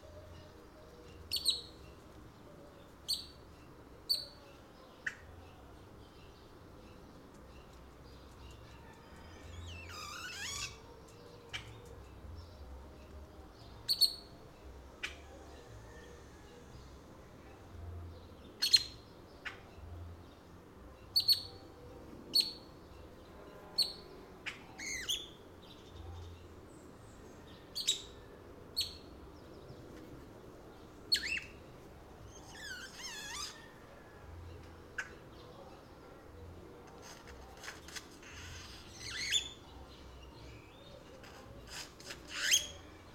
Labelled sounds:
Great-tailed Grackle (Quiscalus mexicanus)